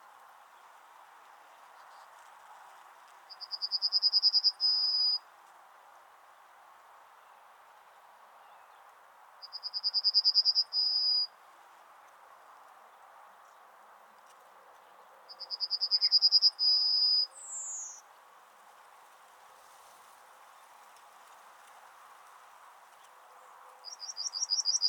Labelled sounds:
Yellowhammer (Emberiza citrinella)